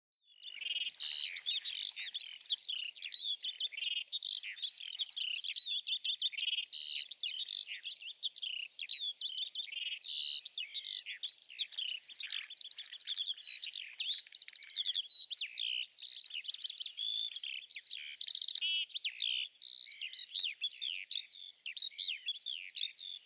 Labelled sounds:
Eurasian Skylark (Alauda arvensis)
- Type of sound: song
- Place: Helgøya, Ringsaker, Hedmark, Norway
- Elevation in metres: 280
- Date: 2016-05-27 08:20